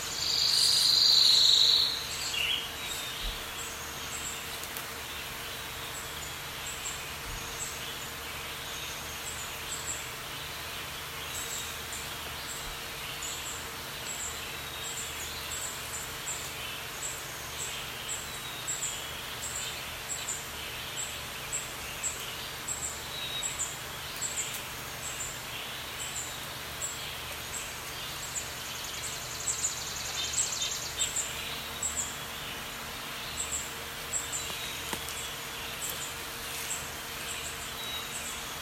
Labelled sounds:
Pine Warbler (Setophaga pinus)
- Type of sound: song